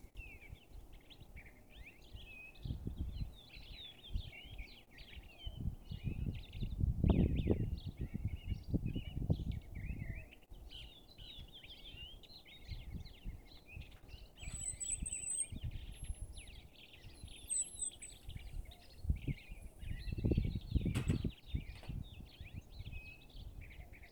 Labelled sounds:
Crissal Thrasher (Toxostoma crissale)
- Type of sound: song